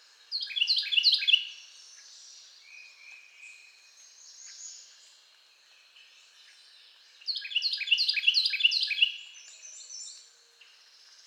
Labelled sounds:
Carolina Wren (Thryothorus ludovicianus)
- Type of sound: song